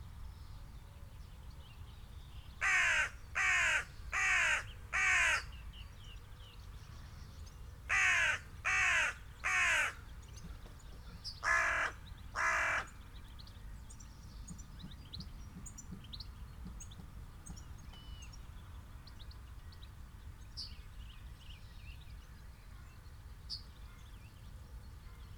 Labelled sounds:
Carrion Crow (Corvus corone)
- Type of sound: call, flight call
- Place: Ryedale District (near Helperthorpe), North Yorkshire, England, United Kingdom
- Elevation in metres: 80
- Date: 2016-04-03 07:28
- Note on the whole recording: Carrion crow calls ... not filtered ...open lavaliers clipped to bush ... background noise ... time edited